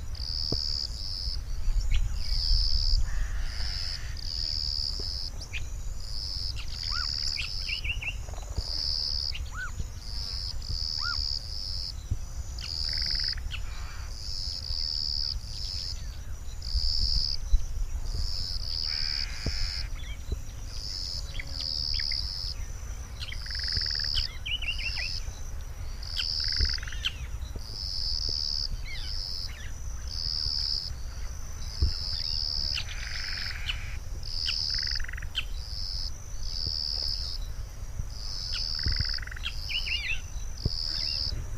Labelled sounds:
Northern Fiscal (Lanius humeralis)
- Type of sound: song